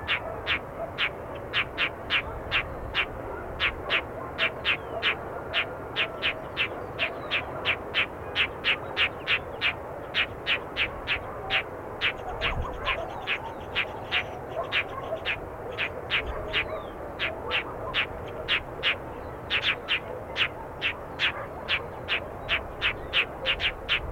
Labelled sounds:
Apolinar's Wren (Cistothorus apolinari)
- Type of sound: call